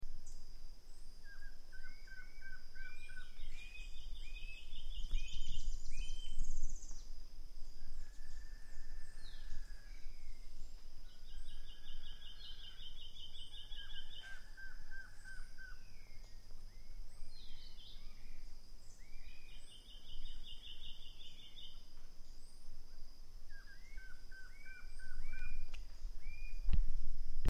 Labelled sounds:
Coppery-chested Jacamar (Galbula pastazae)
- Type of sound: song
- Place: Wildsumaco, 5km NW Guagua Sumaco, Napo, Ecuador
- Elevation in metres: 1450
- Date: 2009-11-01 08:35